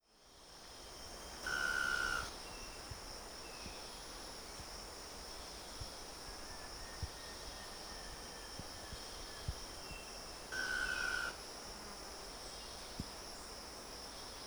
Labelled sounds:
Northern Bentbill (Oncostoma cinereigulare)
- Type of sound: call, song
- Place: San Lorenzo, Tarrazu, San José, Costa Rica
- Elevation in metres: 600
- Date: 2020-05-09 11:30